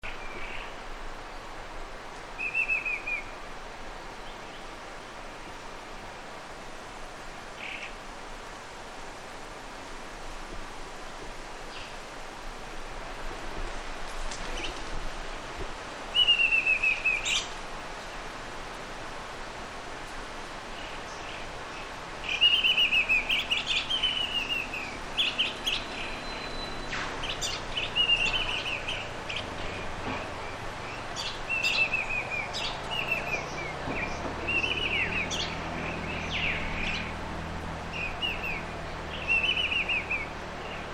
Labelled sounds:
Little Bronze Cuckoo (Chrysococcyx minutillus)
- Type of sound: song
- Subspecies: poecilurus
- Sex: male
- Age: adult
- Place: East Barron, Tablelands Regional, Queensland, Australia
- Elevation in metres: 700
- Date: 2020-10-22 08:30
- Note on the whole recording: Two adult males, interacting in ecotone between rainforest and sclerophyll vegetation